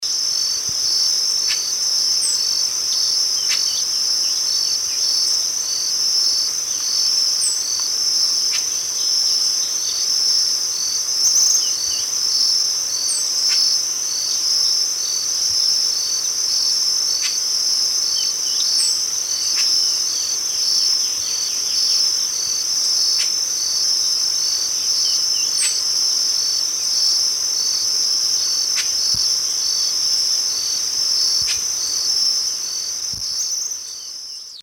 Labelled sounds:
Black-crowned Tityra (Tityra inquisitor)
- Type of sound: call
- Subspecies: inquisitor
- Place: Ubatuba, SP. Corcovado, Brazil
- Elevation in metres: 40
- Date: 1996-12-08 6:45
- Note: Male holding leaf in beak and inspecting hole in dead tree